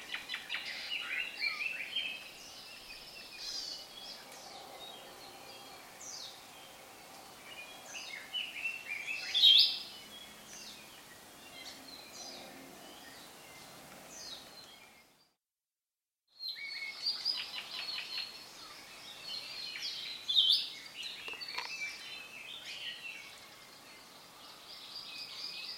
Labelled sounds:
Akiapolaau (Hemignathus wilsoni)
- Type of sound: call